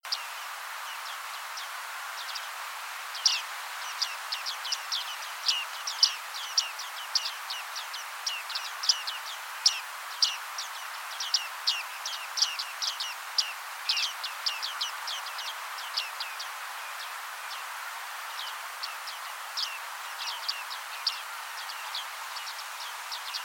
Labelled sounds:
Bearded Reedling (Panurus biarmicus)
- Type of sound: flight call
- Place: Gedser, Kroghage, Denmark
- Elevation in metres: 3
- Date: 2017-11-04 10:00
- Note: Call by five birds - restless flying around in and over reed bed. Filtering option 'high pass' used in Audacity. In addition, a volume increase applied